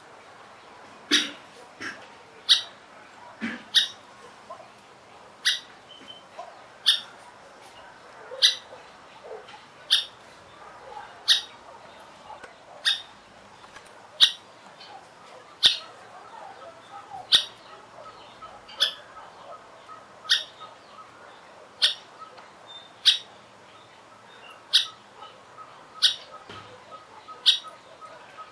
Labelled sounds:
Little Woodpecker (Veniliornis passerinus)
- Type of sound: call